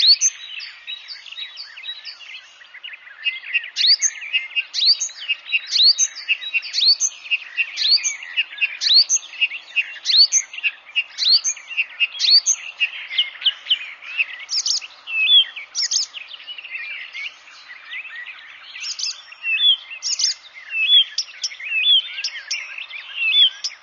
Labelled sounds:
Blyth's Reed Warbler (Acrocephalus dumetorum)